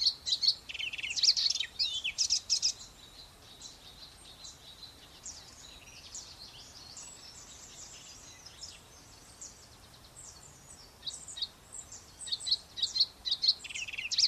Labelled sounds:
Melodious Warbler (Hippolais polyglotta)